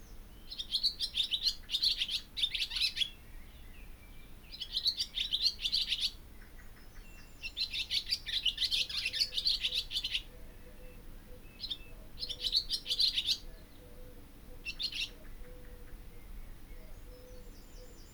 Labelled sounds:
Barn Swallow (Hirundo rustica)
- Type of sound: song